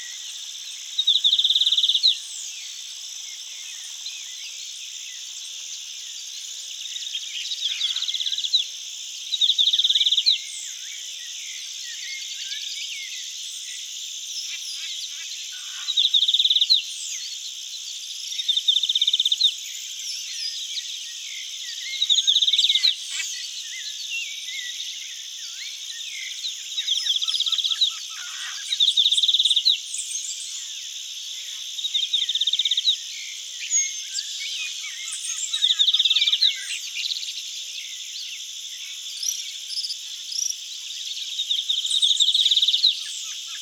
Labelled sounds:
Lined Seedeater (Sporophila lineola)
- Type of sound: song
- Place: Lagunillas, Cordillera, Santa Cruz Department, Bolivia
- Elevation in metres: 900
- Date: 2018-12-13 07:49